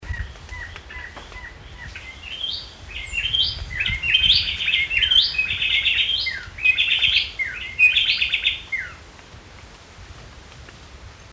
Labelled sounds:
Bar-winged Wood Wren (Henicorhina leucoptera)
- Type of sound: duet
- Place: Zamora-Chinchipe: Filo de Chumbiriatza, tepui 4.5 km SW Las Orchideas, above "Cabañas Yankuam", Nangaritza Valley, Ecuador
- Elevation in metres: 1550
- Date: 2007-04-02 09:25